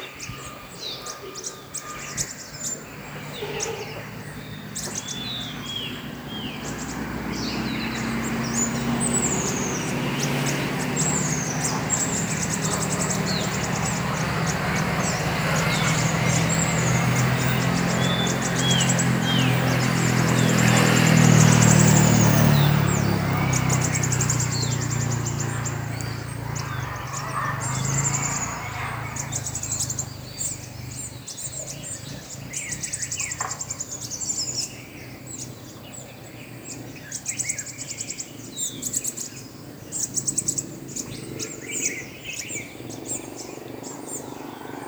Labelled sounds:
Mrs. Gould's Sunbird (Aethopyga gouldiae)
- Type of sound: call
- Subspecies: dabryii
- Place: Ban Luang Resort, Doi Ang Khang, Chang Wat Chiang Mai, Thailand
- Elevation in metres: 1500
- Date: 2024-03-03 06:00